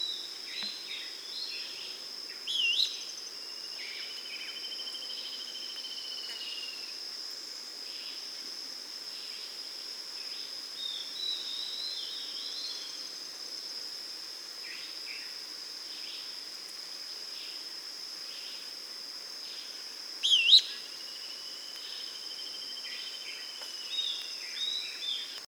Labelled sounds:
Greenish Elaenia (Myiopagis viridicata)
- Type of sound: song